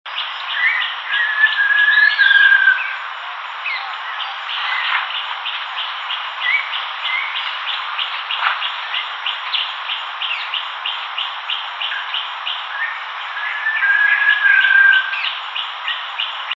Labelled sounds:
Red-tailed Bristlebill (Bleda syndactylus)
- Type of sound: song
- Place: Buhoma2, Bwindi Impenetrable Forest, Uganda
- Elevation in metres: 1500
- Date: 2012-09-05 11:30